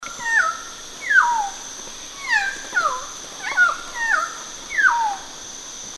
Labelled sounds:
New Guinea Friarbird (Philemon novaeguineae)
- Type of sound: song
- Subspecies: jobiensis
- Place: Keki Lodge area, Madang Province, Papua New Guinea
- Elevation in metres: 700
- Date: 2015-08-03 09:12